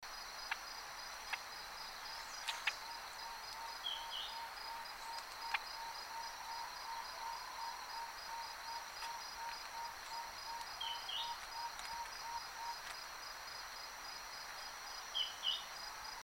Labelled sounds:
Spotted Bamboowren (Psilorhamphus guttatus)
- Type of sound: song
- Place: Morro da Turquia, Pomerode, Santa Catarina, Brazil
- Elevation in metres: 400
- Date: 2010-01-02 6:50